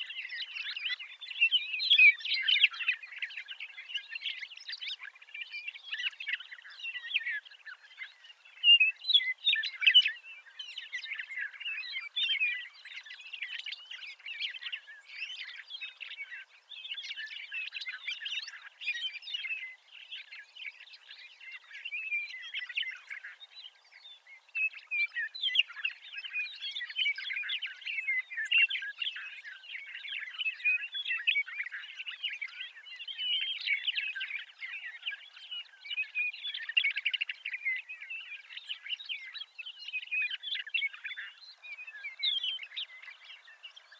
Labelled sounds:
Western Meadowlark (Sturnella neglecta)